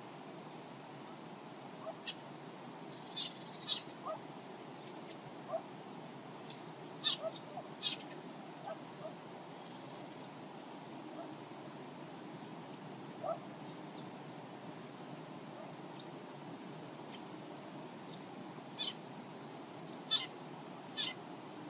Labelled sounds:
Eurasian Tree Sparrow (Passer montanus)